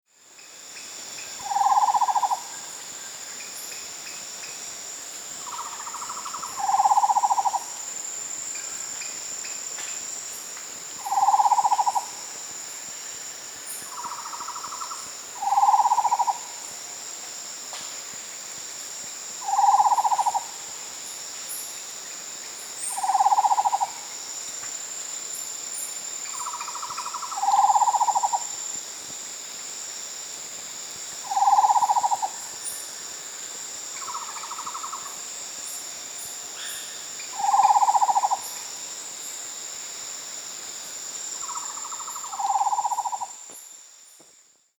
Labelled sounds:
Thrush-like Antpitta (Myrmothera campanisona)
- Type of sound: alarm call
- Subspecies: campanisona
- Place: Roura, Cacao, French Guiana
- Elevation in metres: 150
- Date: 2010-07-05